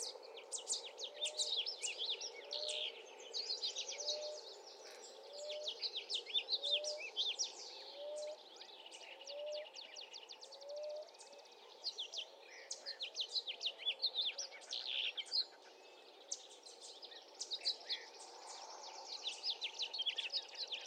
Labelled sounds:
Common Ground Dove (Columbina passerina)
- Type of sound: song
- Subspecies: pallescens
- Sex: male
- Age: adult
- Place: Arivaca, Pima County, Arizona, United States
- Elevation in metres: 1100
- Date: 2020-05-25 06:43